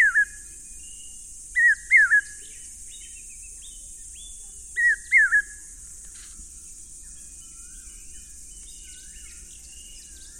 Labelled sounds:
Common Hawk-Cuckoo (Hierococcyx varius)
- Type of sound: call